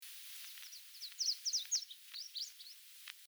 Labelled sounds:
Virginia's Warbler (Leiothlypis virginiae)
- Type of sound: song
- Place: West Custer (near Newcastle), Custer County, South Dakota, United States
- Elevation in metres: 1500
- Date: 2015-08-22 08:30